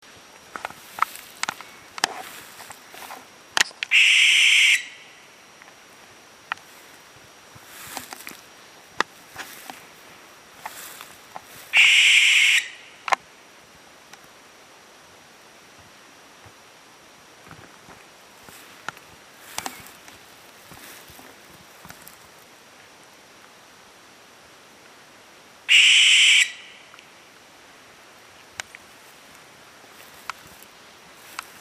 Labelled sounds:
American Barn Owl (Tyto furcata)
- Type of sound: call
- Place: Borebi, São Paulo, Brazil
- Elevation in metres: 700
- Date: 2013-05-09 05:30